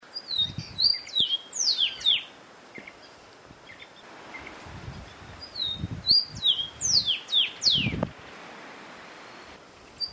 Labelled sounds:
Vermilion Cardinal (Cardinalis phoeniceus)
- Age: juvenile
- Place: Parque Nacional Cerro Saroche, Lara, Venezuela
- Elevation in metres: 800
- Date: 2014-08-11 15:00